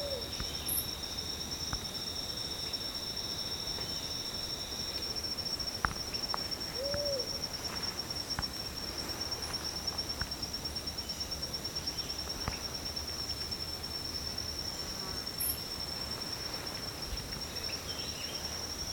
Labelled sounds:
Tolima Dove (Leptotila conoveri)
- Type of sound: song